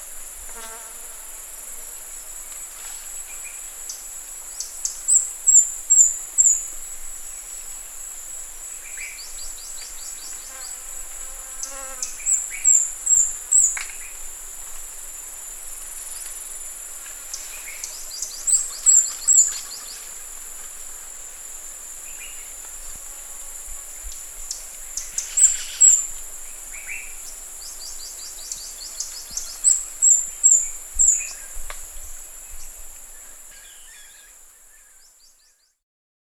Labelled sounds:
Red-keeled Flowerpecker (Dicaeum australe)
- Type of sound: song